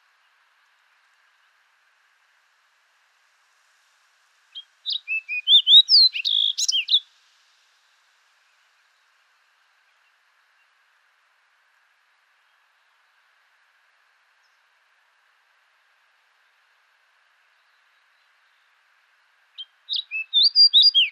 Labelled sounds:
Slate-colored Fox Sparrow (Passerella schistacea)